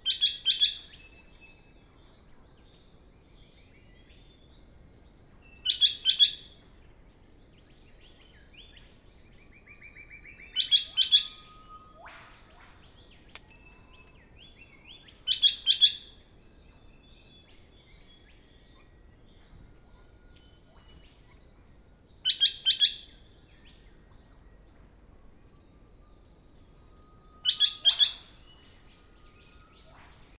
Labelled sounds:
Australian Logrunner (Orthonyx temminckii)
- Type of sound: call